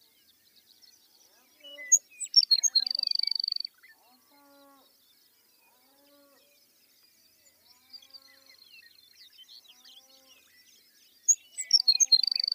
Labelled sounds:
Baird's Sparrow (Centronyx bairdii)
- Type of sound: song